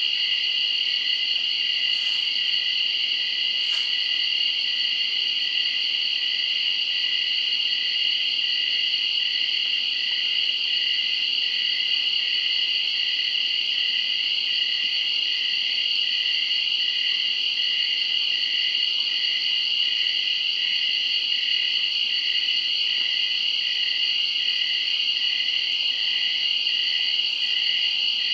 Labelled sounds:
Great Horned Owl (Bubo virginianus)
- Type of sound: call